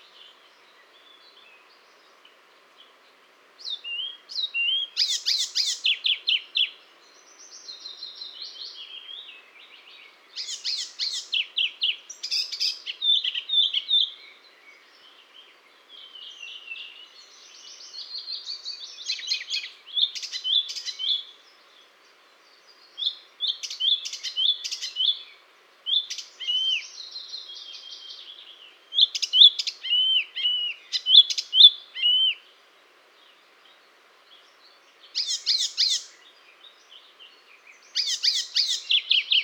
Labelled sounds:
Icterine Warbler (Hippolais icterina)
- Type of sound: song